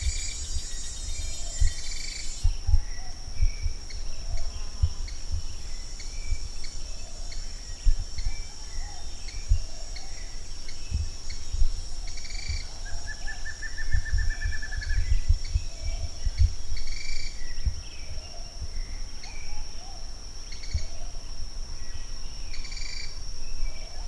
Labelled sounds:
Snethlage's Tody-Tyrant (Hemitriccus minor)
- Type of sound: song